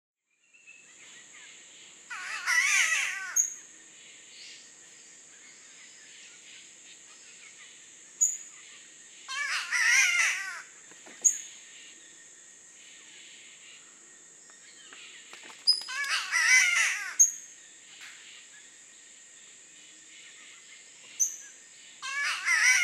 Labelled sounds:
Spotted Catbird (Ailuroedus maculosus)
- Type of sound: call, song
- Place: Tully Falls National Park, Queensland, Australia
- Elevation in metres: 900
- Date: 2020-01-18 16:00